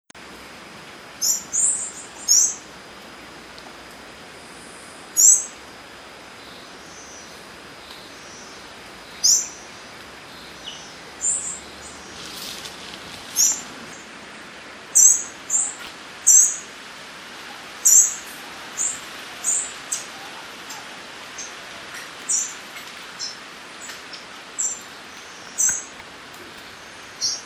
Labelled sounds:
Flame-crested Tanager (Loriotus cristatus)
- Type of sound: song
- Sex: male
- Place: Paulista, Estação Ecológica de Caetés, State of Pernambuco, Brazil
- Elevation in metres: 20
- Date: 2018-02-20 13:54